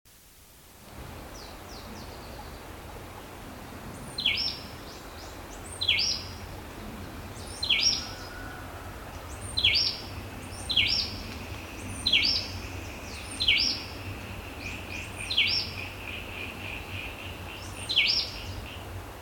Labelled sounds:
Grey-breasted Wood Wren (Henicorhina leucophrys)
- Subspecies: leucophrys